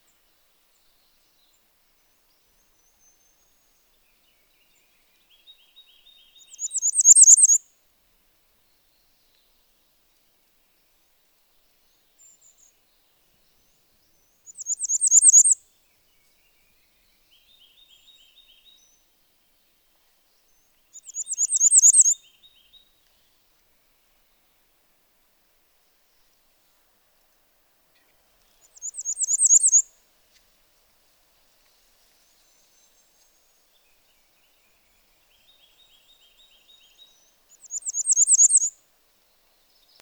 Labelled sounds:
Bay-breasted Warbler (Setophaga castanea)
- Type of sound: song